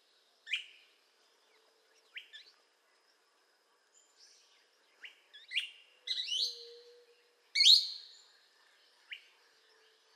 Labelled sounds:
Thick-billed Kingbird (Tyrannus crassirostris)
- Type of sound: call